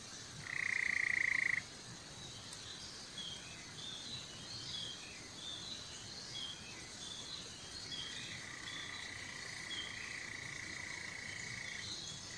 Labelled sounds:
Stiles's Tapaculo (Scytalopus stilesi)
- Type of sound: song
- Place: La Romera near Medellin, Antioquia, Colombia
- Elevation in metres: 1900
- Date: 2017-03-27 07:30